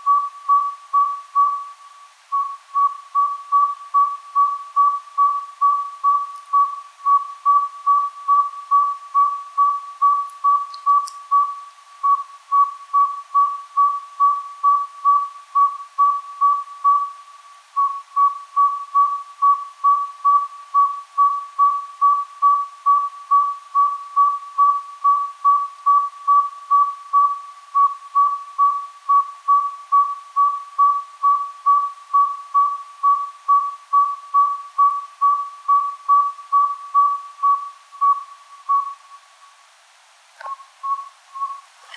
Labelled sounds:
Northern Saw-whet Owl (Aegolius acadicus)
- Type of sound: song